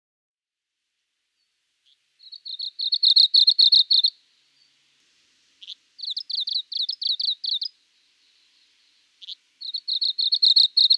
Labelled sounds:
Japanese Leaf Warbler (Phylloscopus xanthodryas)
- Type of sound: call, song
- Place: Mount Fuji north side, Japan
- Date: 2015-05-19 17:00